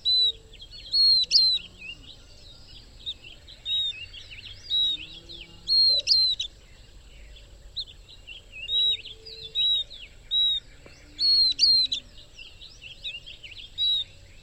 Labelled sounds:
Northern Beardless Tyrannulet (Camptostoma imberbe)
- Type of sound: song